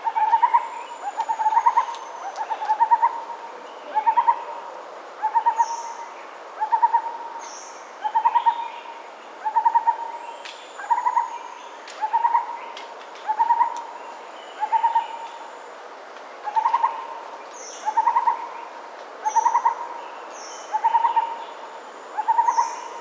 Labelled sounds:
Lineated Barbet (Psilopogon lineatus)